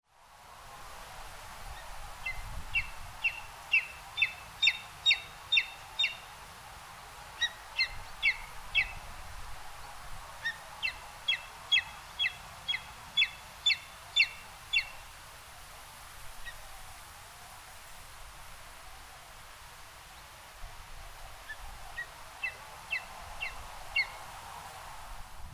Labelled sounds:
Greater Spotted Eagle (Clanga clanga)
- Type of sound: call
- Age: juvenile
- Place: Akcja Siemianowka Bird Ringing Station (near Siemianowka), Podlaskie Voivodeship, Poland
- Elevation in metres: 150
- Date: 2020-10-01 10:30
- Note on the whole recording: Young bird calling near an adult. Recorded with Olympus LSP4. Windy weather